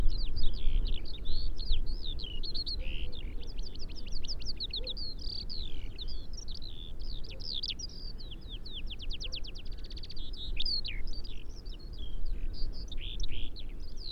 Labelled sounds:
Eurasian Skylark (Alauda arvensis)
- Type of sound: song
- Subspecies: arvensis
- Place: Ryedale District, North Yorkshire, England, United Kingdom
- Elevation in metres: 90
- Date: 2020-03-15 07:27